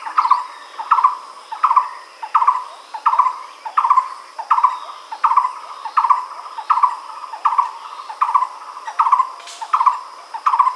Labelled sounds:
Blue-throated Barbet (Psilopogon asiaticus)
- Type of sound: song